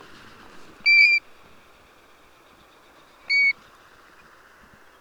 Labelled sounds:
European Golden Plover (Pluvialis apricaria)
- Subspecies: altifrons